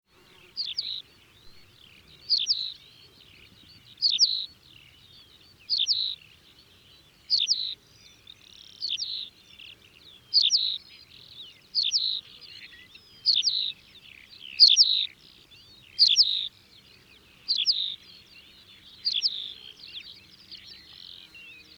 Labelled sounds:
Tawny Pipit (Anthus campestris)
- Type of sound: song
- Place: Ravlunda skjutfält, Skåne, Sweden
- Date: 2009-05-17